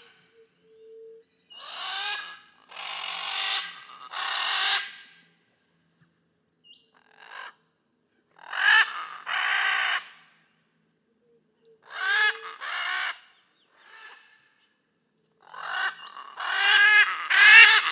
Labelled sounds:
Military Macaw (Ara militaris)
- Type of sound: call